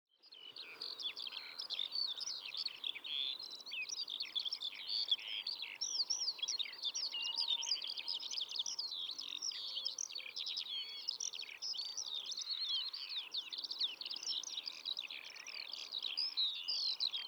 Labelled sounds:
Eurasian Skylark (Alauda arvensis)
- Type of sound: song
- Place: Stange, Hedmark, Norway
- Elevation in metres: 150
- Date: 2020-04-19 15:14